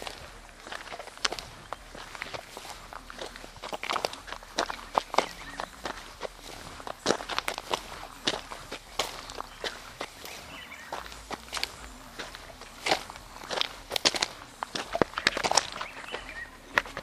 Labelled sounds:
Rufous-browed Peppershrike (Cyclarhis gujanensis)
- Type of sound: song